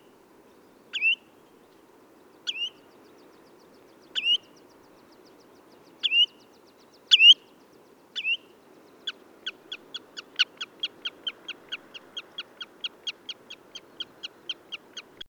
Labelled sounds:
Spotted Redshank (Tringa erythropus)
- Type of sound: alarm call